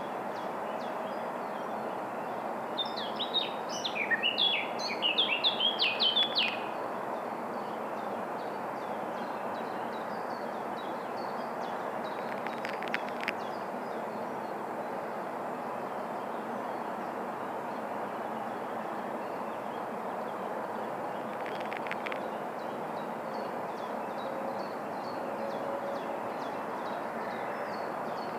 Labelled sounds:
Eurasian Blackcap (Sylvia atricapilla)
- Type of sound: song